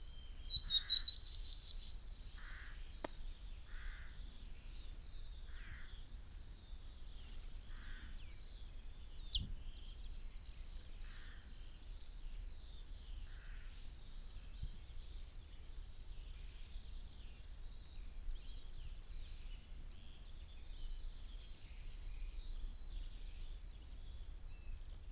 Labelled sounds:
Yellowhammer (Emberiza citrinella)
- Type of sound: song